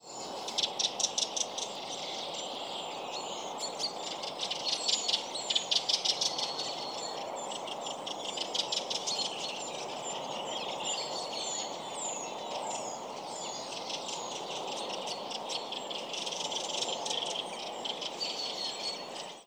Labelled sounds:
Redwing (Turdus iliacus)
- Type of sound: alarm call, call, song
- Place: Stora Tuvan, Umeå, Västerbottens län, Sweden
- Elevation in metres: 0
- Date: 2017-04-27 08:00